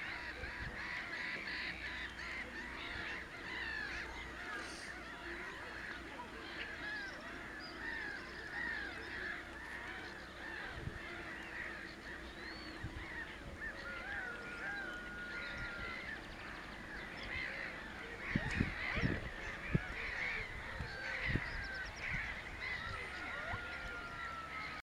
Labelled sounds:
Mute Swan (Cygnus olor)
- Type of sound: call